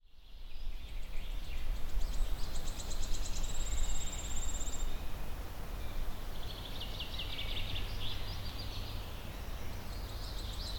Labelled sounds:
Wood Warbler (Phylloscopus sibilatrix)
- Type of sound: aberrant, song
- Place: Vilkkiläntura, Virolahti, Kymenlaakso, Finland
- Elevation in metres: 0
- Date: 2022-05-26 08:20